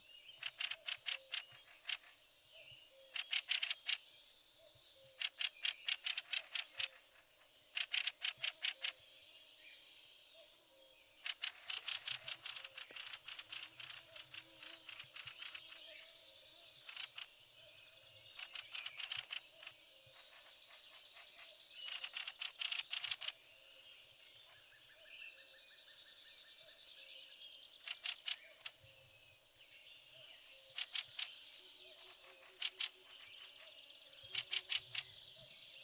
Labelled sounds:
Fieldfare (Turdus pilaris)
- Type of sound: call
- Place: Mirnoye, Turukhansky District, Krasnoyarsk Krai, Russian Federation
- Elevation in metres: 20
- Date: 2018-06-24 02:30